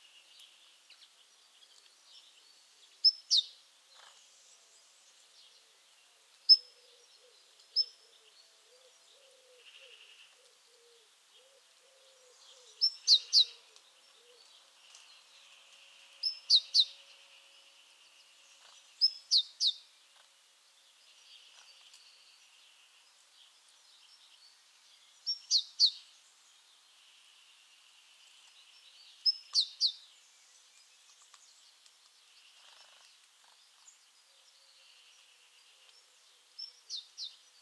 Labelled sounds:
Great Tit (Parus major)